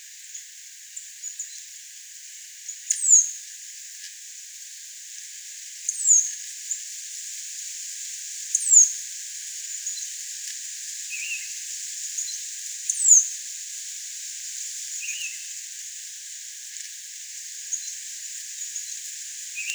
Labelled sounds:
Black-capped Chickadee (Poecile atricapillus)
- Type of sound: call